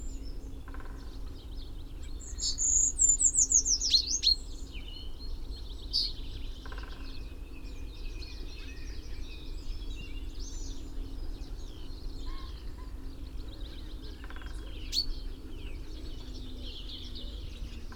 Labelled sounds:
Eurasian Treecreeper (Certhia familiaris)
- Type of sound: call
- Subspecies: britannica
- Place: Ryedale District (near West Lutton), North Yorkshire, England, United Kingdom
- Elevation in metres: 100
- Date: 2012-03-21 08:05